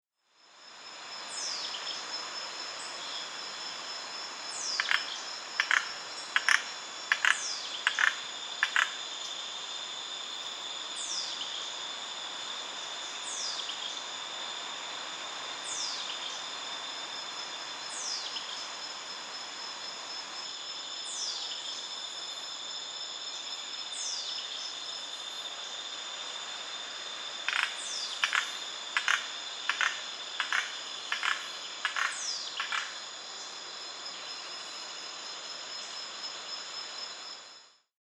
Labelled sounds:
Yellow-eared Toucanet (Selenidera spectabilis)
- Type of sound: song
- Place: Las Heliconias Lodge, Alajuela, Costa Rica
- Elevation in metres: 800
- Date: 2010-03-25 16:45